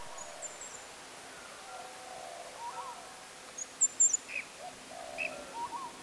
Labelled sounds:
Blue-cheeked Flowerpecker (Dicaeum maugei)
- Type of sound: song
- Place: Otan, Semau Island, Indonesia
- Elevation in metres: 10
- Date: 2012-08-12 09:00
- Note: In regenerating tropical dry forest